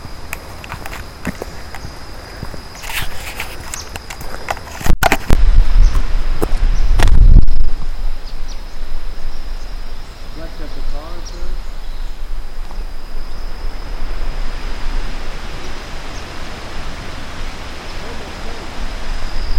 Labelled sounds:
White-thighed Swallow (Atticora tibialis)
- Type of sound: song
- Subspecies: griseiventris
- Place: Mirador de Lumbaqui, Sucumbios, Ecuador
- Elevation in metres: 800
- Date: 2012-03-27 07:36